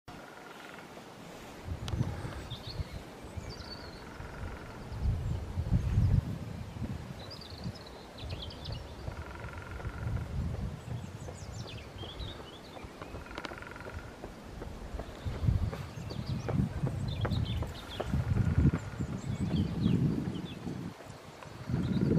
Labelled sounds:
Lesser Spotted Woodpecker (Dryobates minor)
- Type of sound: call, drumming
- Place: Debabarrena (near Mendaro), Gipuzkoa, Euskadi, Spain
- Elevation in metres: 50
- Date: 2021-02-01 08:30
- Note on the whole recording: Bosque mixto, mediterráneo y atlántico junto a la repoblación de Pinus radiata Varios años oido en el mismo lugar